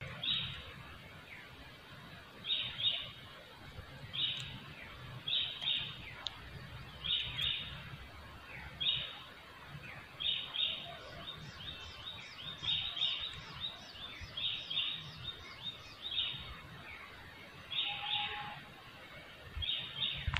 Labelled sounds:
Bar-throated Apalis (Apalis thoracica)
- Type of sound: call
- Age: adult
- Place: Loitokitok forest near the outward bound school, Kenya
- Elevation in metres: 1800
- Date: 2021-10-09 12:58